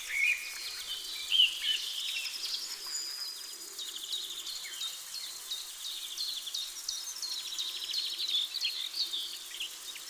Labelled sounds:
Song Thrush (Turdus philomelos)
- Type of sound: song